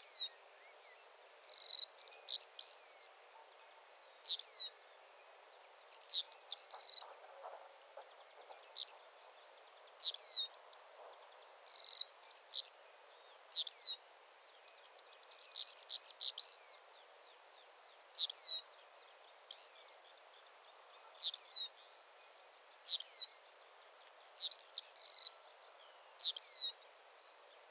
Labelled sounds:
Eurasian Skylark (Alauda arvensis)
- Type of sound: call